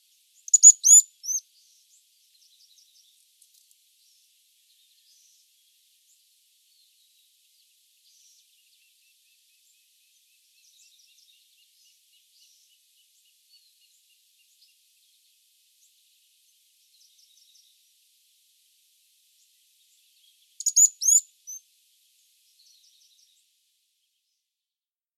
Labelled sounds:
Ecuadorian Piculet (Picumnus sclateri)
- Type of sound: song
- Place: Rumi Wilco, Vilcabamba, Loja, Ecuador
- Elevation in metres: 1500
- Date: 2015-01-07 07:00